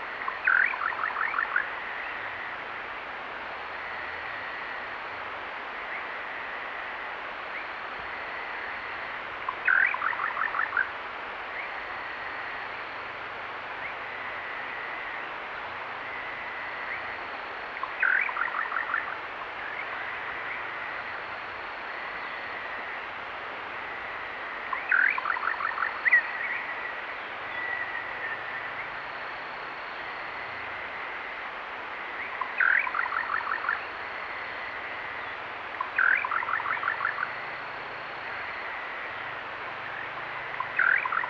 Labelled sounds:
Little Nightjar (Setopagis parvula)
- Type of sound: song